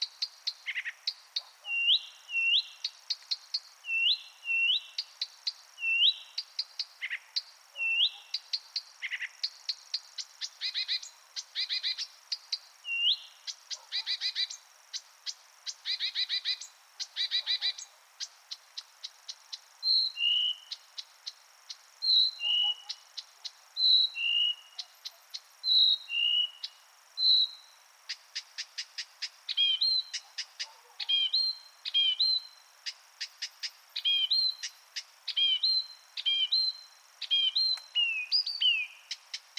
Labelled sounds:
Blyth's Reed Warbler (Acrocephalus dumetorum)
- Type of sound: song